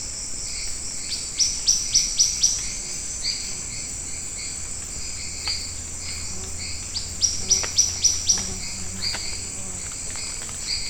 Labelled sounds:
Plain Xenops (Xenops minutus)
- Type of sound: song
- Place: Puesto Militar de Abuna, Pando, BO, Bolivia
- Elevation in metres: 150
- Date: 2005-11-07 12:22
- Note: track T340. Habitat: Lightly logged, medium stature forest. Weather: Overcast. Perch height: 15m. Distance to observer: 10m. Id-ed by: Voice; not seen. Sex of main vocalizer: ?. Number vocalizing: 1